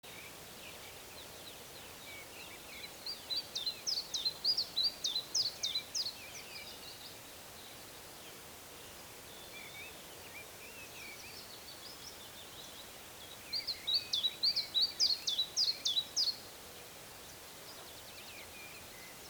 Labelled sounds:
Common Chiffchaff (Phylloscopus collybita)
- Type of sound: song
- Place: Abzelilovskiy rayon, Respublika Bashkortostan, Russian Federation
- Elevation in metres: 500
- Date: 2016-05-06 04:00
- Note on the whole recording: Phylloscopus tristis x collybita abietinus: hybrid song, part-2